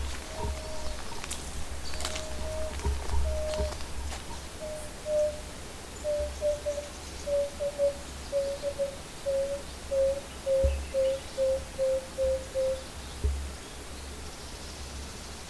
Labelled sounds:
Black-billed Wood Dove (Turtur abyssinicus)
- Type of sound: song
- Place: Pics de Sindou, Burkina Faso
- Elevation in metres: 360
- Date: 2010-02-16 08:30